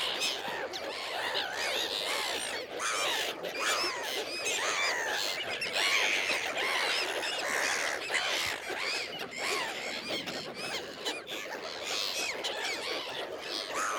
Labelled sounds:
Black-headed Gull (Chroicocephalus ridibundus)
- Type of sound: call